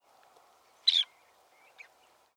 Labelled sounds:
Dunlin (Calidris alpina)
- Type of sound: call
- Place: Nesseby, Finnmark, Norway
- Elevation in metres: 0
- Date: 2019-08-28 08:00